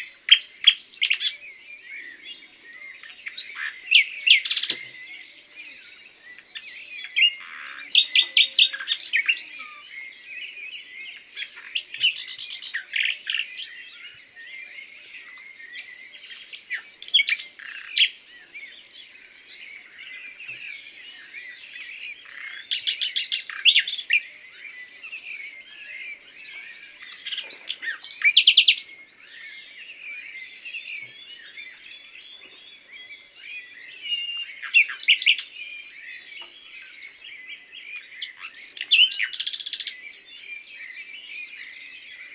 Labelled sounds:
Common Nightingale (Luscinia megarhynchos)
- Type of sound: song